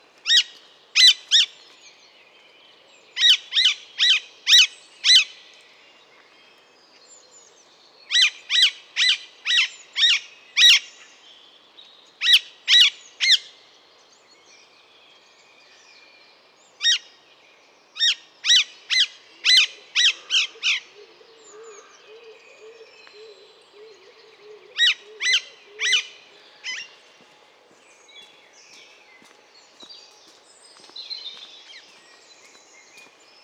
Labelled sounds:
Alexandrine Parakeet (Psittacula eupatria)
- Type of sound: alarm call, call, flight call, song
- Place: Antony, Hauts-de-Seine, Île-de-France, France
- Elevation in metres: 60
- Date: 2021-03-14 07:30